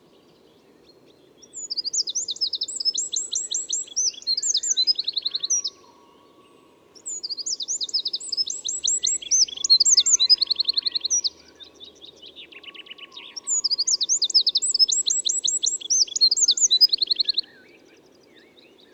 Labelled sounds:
Eurasian Wren (Troglodytes troglodytes)
- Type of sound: song
- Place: Kurmenes pagasts, Latvia
- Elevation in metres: 50
- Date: 2006-04-09 08:32